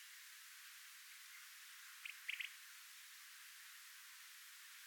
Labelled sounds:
Common Quail (Coturnix coturnix)
- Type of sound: nocturnal flight call, song
- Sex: male
- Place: Tombeek Kerkstraat (near Overijse), Vlaams-Brabant, Vlaanderen, Belgium
- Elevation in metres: 50
- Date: 2021-08-01 01:00